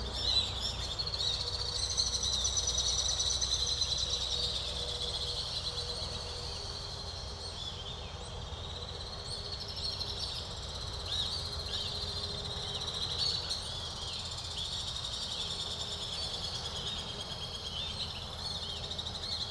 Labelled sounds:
Alpine Swift (Tachymarptis melba)